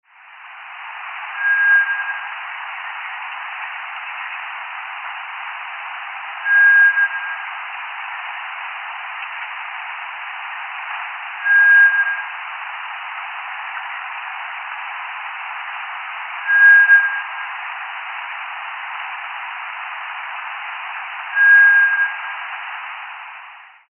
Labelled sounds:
Cinereous Tinamou (Crypturellus cinereus)
- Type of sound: song
- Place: La Pedregoza, Puerto Carreño, Vichada, Colombia
- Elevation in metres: 60
- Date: 2013-01-07 08:00